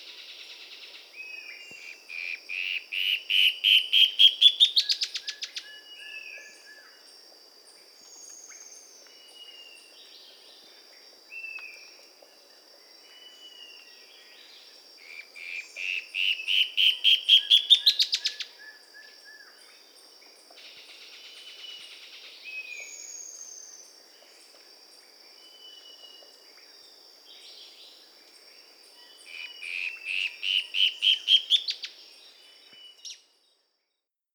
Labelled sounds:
Dusky-throated Antshrike (Thamnomanes ardesiacus)
- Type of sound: song
- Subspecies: ardesiacus
- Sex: male
- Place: Reserva Natural La Isla Escondida, Orito, Putumayo, Colombia
- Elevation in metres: 850
- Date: 2018-12-31 08:30